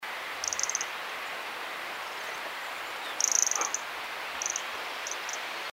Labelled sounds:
Blue-fronted Redstart (Phoenicurus frontalis)
- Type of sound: call
- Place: Forest below Takstang Monastery, Paro, Bhutan
- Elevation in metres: 2600
- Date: 2012-11-03 08:00
- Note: A male calling in an open orchard area